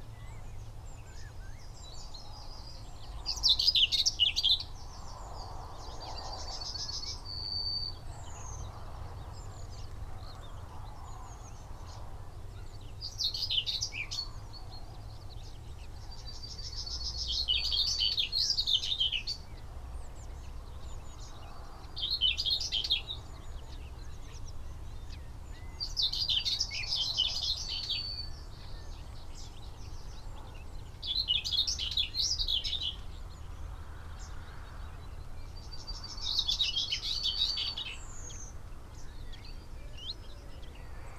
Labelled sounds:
Common Chiffchaff (Phylloscopus collybita)